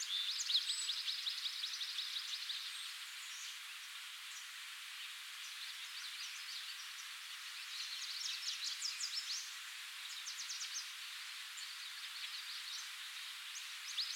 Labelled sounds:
Common Yellowthroat (Geothlypis trichas)
- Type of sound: song